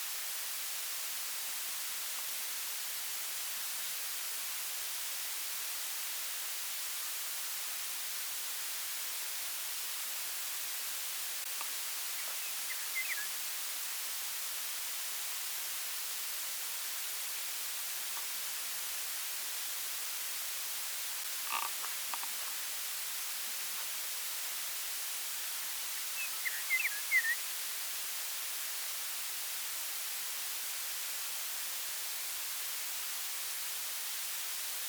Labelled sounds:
Scott's Oriole (Icterus parisorum)
- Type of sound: song
- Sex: male
- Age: adult
- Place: Upper Chidago Canyon, Mono County, California, United States
- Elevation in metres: 2000
- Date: 2022-07-04 10:00
- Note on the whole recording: Audio Technica ATR 6550 mic Tascam DR-05 Audacity